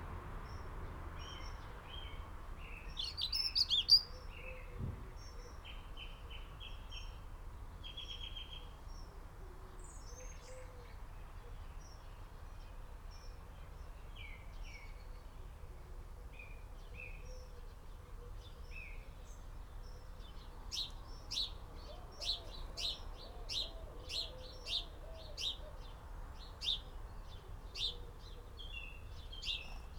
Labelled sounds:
Dunnock (Prunella modularis)